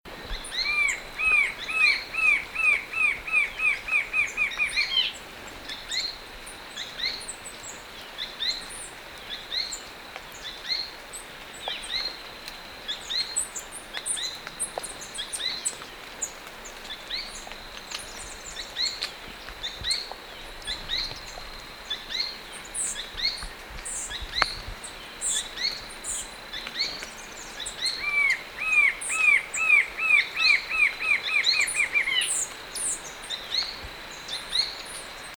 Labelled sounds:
Rufous-capped Antshrike (Thamnophilus ruficapillus)
- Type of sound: song
- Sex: male
- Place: Sacramento Alto, La Paz, BO, Bolivia
- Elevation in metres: 2500
- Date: 2019-10-02 15:01